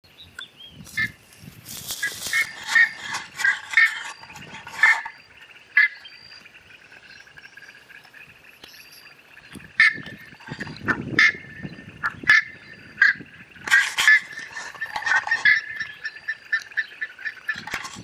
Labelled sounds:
Buff-necked Ibis (Theristicus caudatus)
- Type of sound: song
- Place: Santa Rita do Novo Destino, Goiás, Chácara Jayrson, Brazil
- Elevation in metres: 500
- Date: 2018-09-23 5:51